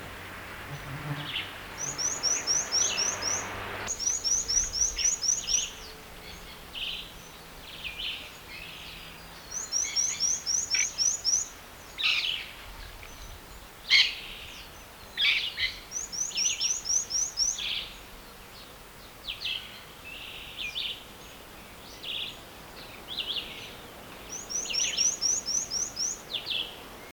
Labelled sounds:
Fawn-breasted Tanager (Pipraeidea melanonota)
- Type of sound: song